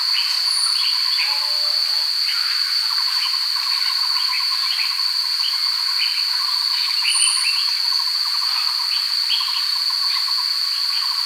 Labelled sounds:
Chestnut Bulbul (Hemixos castanonotus)
- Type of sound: song
- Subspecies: castanonotus
- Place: Jianfengling, Hainan, China
- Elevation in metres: 950
- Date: 2018-12-07 16:00